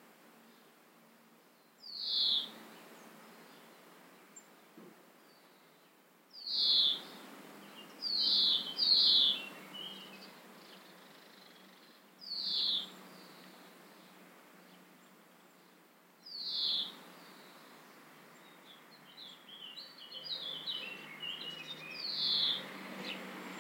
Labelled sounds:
European Greenfinch (Chloris chloris)